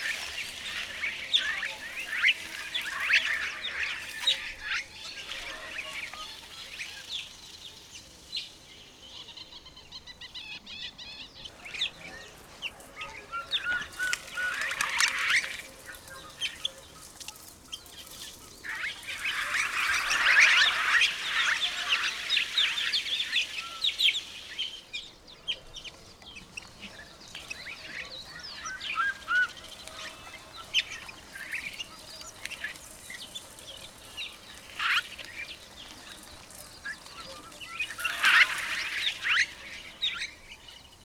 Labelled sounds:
Wattled Starling (Creatophora cinerea)
- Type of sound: call